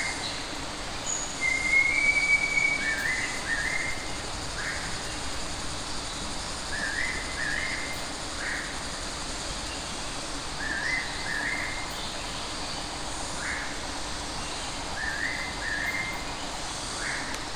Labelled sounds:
Fairy Pitta (Pitta nympha)
- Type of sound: song